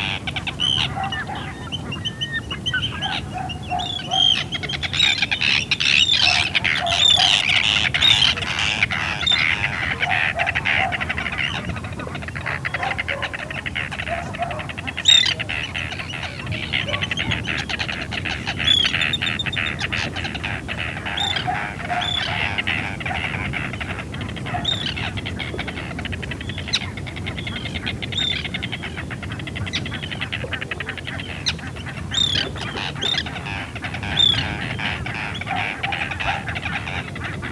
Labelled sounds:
Arctic Tern (Sterna paradisaea)